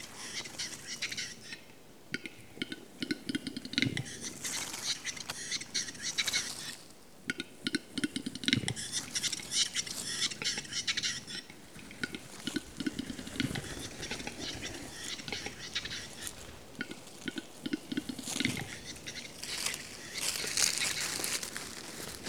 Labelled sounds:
Western Capercaillie (Tetrao urogallus)
- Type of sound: song